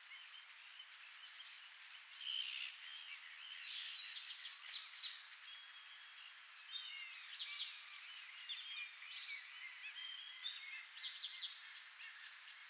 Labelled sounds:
Blyth's Reed Warbler (Acrocephalus dumetorum)
- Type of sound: song